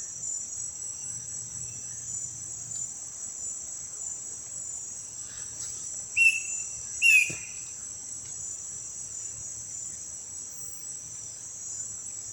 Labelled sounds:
Chestnut-backed Antbird (Poliocrania exsul)
- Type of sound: song